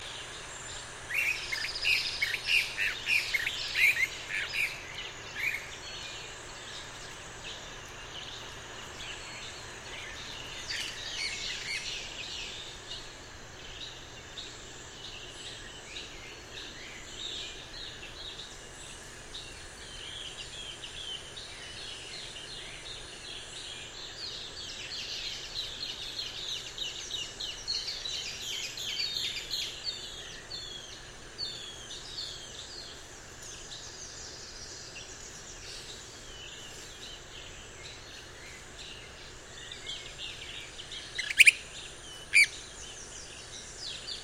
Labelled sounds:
Brown-crested Flycatcher (Myiarchus tyrannulus)
- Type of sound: song
- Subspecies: cooperi
- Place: Mecayapan, Mecayapan, Veracruz, Mexico
- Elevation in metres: 320
- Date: 2017-06-28 06:30